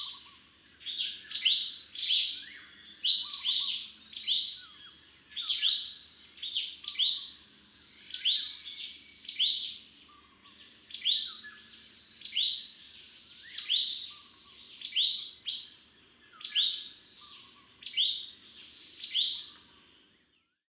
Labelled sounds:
Common Tailorbird (Orthotomus sutorius)
- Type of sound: song